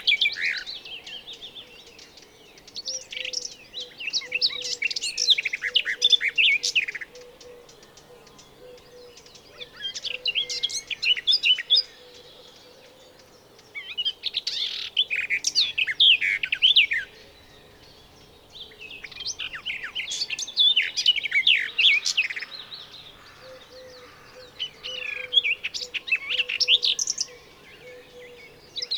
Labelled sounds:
Garden Warbler (Sylvia borin)